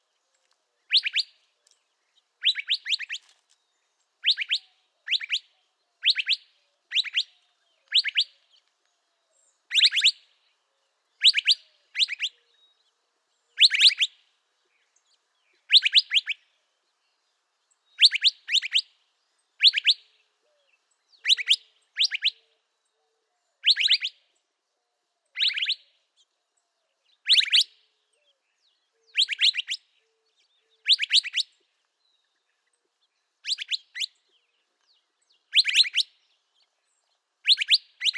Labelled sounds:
Curve-billed Thrasher (Toxostoma curvirostre)
- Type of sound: alarm call